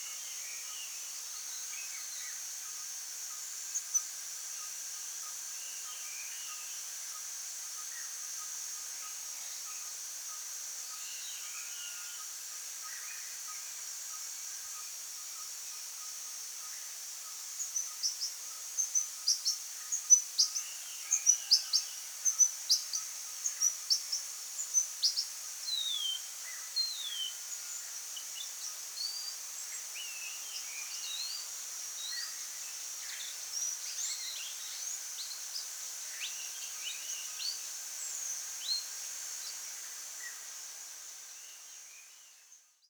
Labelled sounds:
Boulder Chat (Pinarornis plumosus)
- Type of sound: call